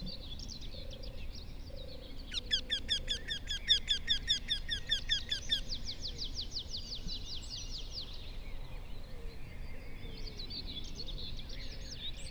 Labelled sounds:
Eurasian Wryneck (Jynx torquilla)
- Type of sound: song